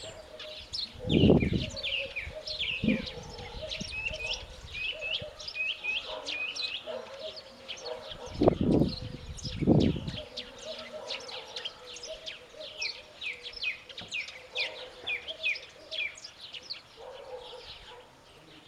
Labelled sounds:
Song Thrush (Turdus philomelos)
- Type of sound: song